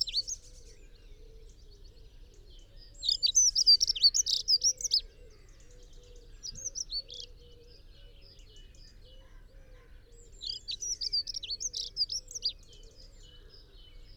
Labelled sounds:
Dunnock (Prunella modularis)
- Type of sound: song